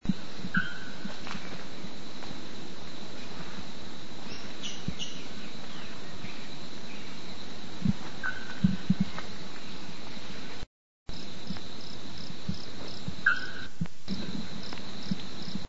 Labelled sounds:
Bare-throated Bellbird (Procnias nudicollis)
- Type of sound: song
- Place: Aug. Rushi, Brazil